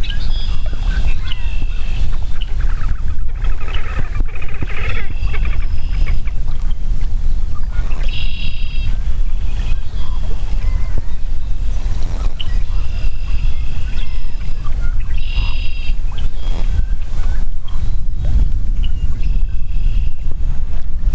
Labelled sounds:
Horned Grebe (Podiceps auritus)
- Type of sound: Multiple vocalizations by courting couple